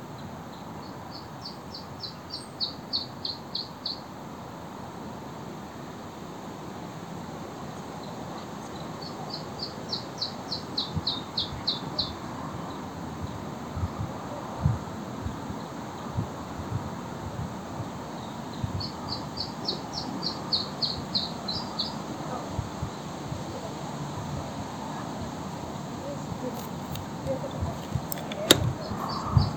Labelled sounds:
Iberian Chiffchaff (Phylloscopus ibericus)
- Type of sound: song